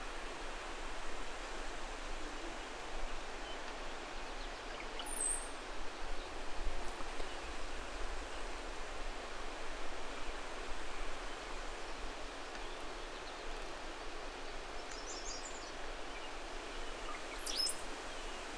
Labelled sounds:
Brown-headed Cowbird (Molothrus ater)
- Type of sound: song